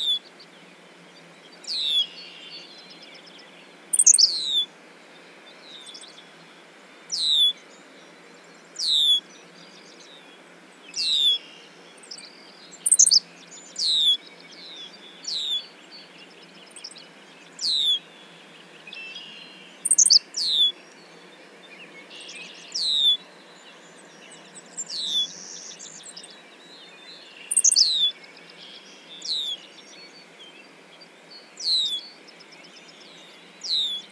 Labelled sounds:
Henslow's Sparrow (Centronyx henslowii)
- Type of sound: song